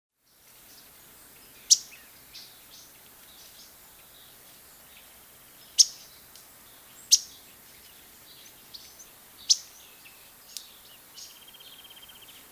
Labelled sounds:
Audubon's Warbler (Setophaga auduboni)
- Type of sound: call
- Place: Monument Rd and nearby trails, Tijuana River Valley, San Diego, California, United States
- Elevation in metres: 10
- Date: 2019-10-20 06:56
- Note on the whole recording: 1/2 dozen in eucalyptus tree